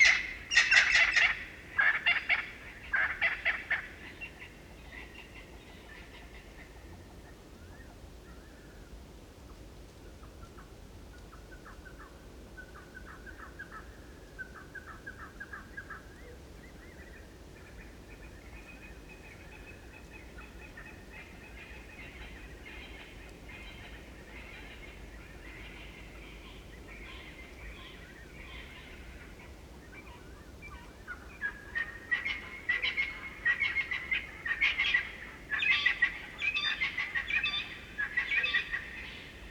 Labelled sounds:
Natal Spurfowl (Pternistis natalensis)
- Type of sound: song